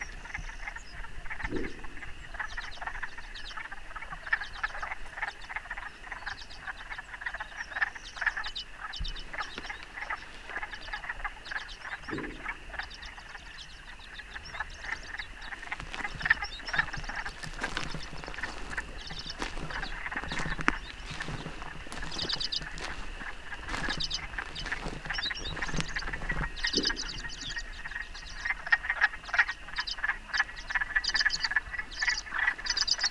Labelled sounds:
Common Redpoll (Acanthis flammea)